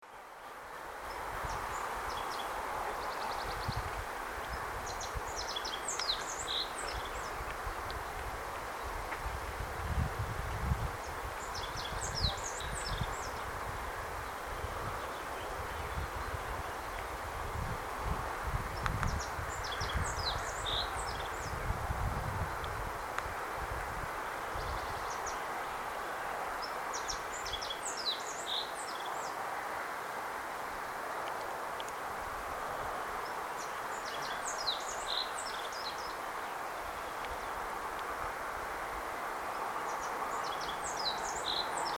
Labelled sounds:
Rock Bunting (Emberiza cia)
- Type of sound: song
- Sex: male
- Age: adult
- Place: Podljubelj, Tržič, Slovenia
- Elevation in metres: 1100
- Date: 2020-06-13 09:30